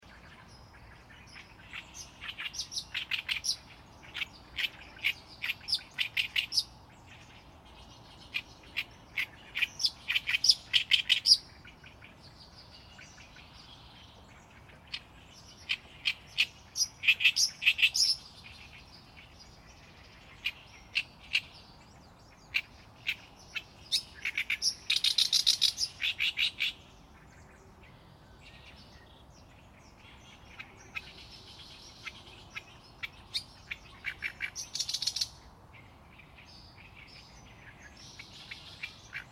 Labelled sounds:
Oriental Reed Warbler (Acrocephalus orientalis)
- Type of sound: song
- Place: Beijing, Yuanmingyuan Park, China
- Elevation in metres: 50
- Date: 2022-05-28 06:00